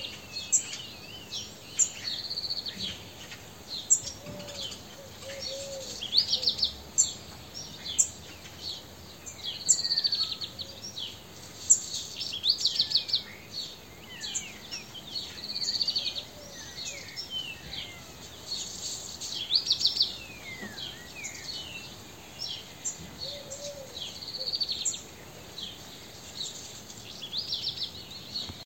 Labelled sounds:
Black Redstart (Phoenicurus ochruros)
- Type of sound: song